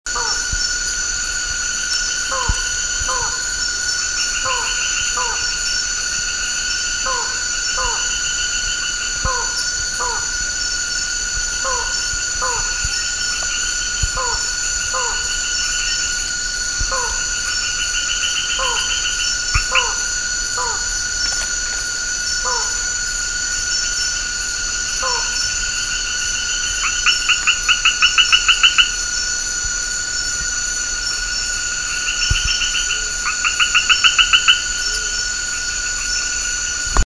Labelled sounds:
Slaty-legged Crake (Rallina eurizonoides)
- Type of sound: song
- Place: Kokolomboi, Peleng - site 2 above village, Indonesia
- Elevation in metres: 700
- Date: 2009-03-25 14:00
- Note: Previously uploaded on Project Avocet website